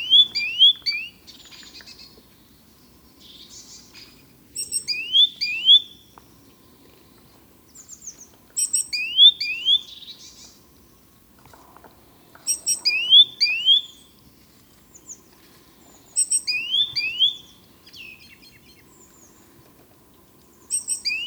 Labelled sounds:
Great Tit (Parus major)
- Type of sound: song